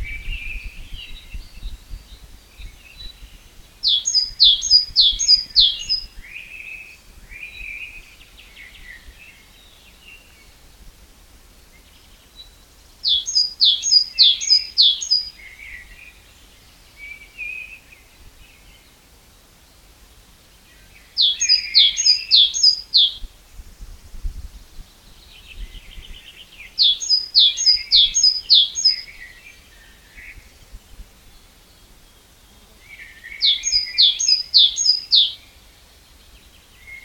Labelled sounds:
Great Tit (Parus major)
- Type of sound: song